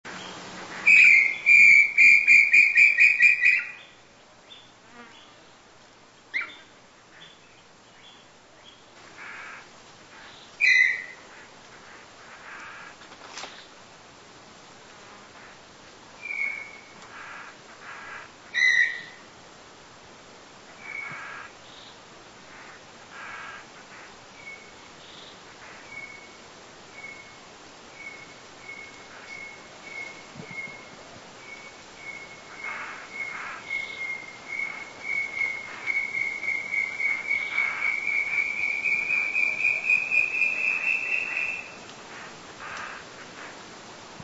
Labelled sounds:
Brown Tinamou (Crypturellus obsoletus)
- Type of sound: song
- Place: Itatiaia NP, RJ, Brazil
- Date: 1997-09-08
- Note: different song types